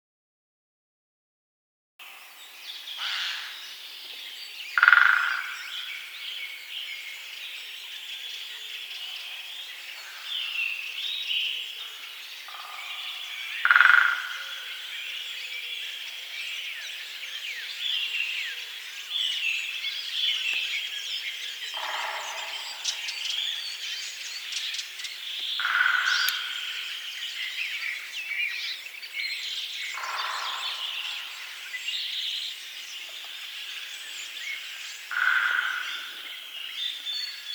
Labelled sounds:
Great Spotted Woodpecker (Dendrocopos major)